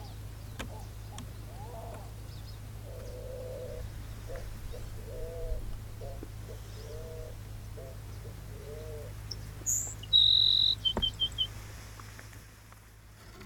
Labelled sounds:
Grassland Sparrow (Ammodramus humeralis)
- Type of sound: song